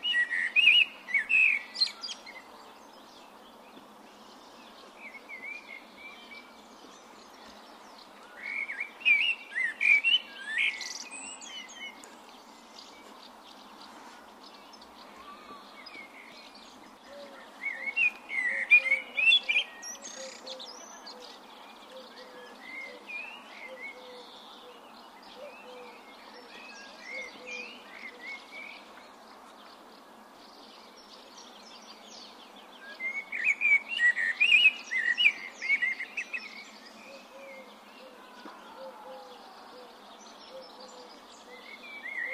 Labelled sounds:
Common Blackbird (Turdus merula)
- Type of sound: song